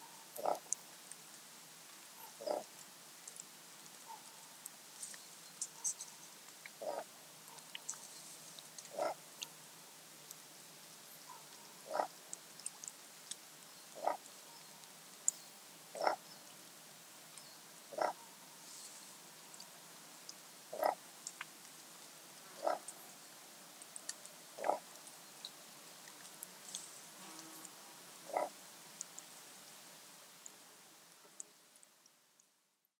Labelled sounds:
Northern Raven (Corvus corax)
- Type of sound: call